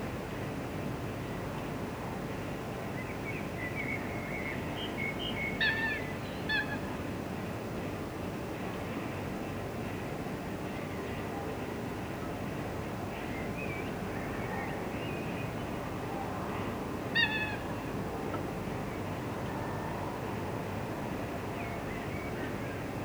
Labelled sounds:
Eurasian Coot (Fulica atra)
- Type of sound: nocturnal flight call
- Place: Plaça Vila VNG - Catalunya, Spain
- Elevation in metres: 20
- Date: 2024-03-15 03:30